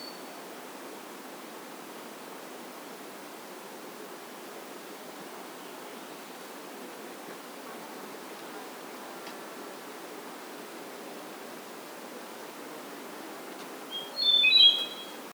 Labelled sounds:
White-tailed Robin (Myiomela leucura)
- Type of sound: song